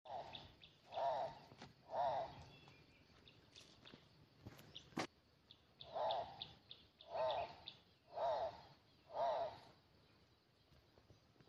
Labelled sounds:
Schalow's Turaco (Tauraco schalowi)
- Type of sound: song
- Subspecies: schalowi
- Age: adult
- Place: Endoro cave trail, Karatu, NCA, Tanzania
- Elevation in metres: 1600
- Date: 2022-12-13 8:17